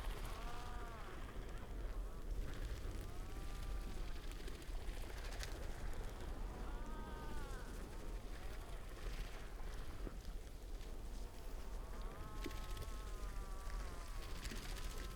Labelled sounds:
Atlantic Puffin (Fratercula arctica)
- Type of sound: call